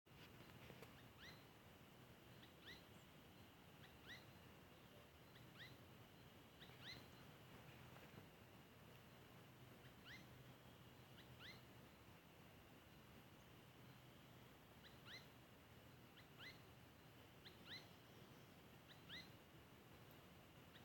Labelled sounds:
Azara's Spinetail (Synallaxis azarae)
- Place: Finca El Carajo, Bucaramanga, Colombia
- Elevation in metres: 2200
- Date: 2022-07-02 10:00